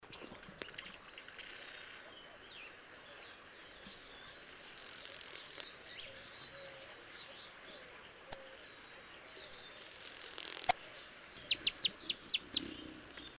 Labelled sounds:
Blue-throated Mountaingem (Lampornis clemenciae)
- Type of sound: call, song, chase calls
- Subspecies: bessophilus
- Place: Portal, Arizona, United States
- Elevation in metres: 1400
- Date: 2015-06-02 06:03